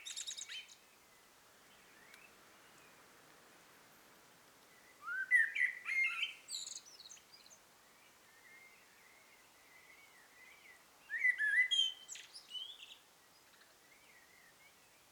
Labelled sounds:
Common Blackbird (Turdus merula)
- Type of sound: song